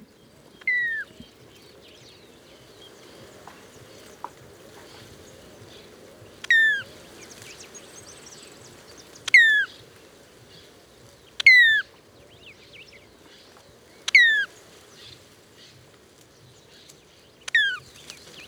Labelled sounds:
Large Elaenia (Elaenia spectabilis)
- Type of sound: call
- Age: adult
- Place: Barra do Quaraí, Rio Grande do Sul, Brazil
- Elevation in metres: 50
- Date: 2022-12-11 07:00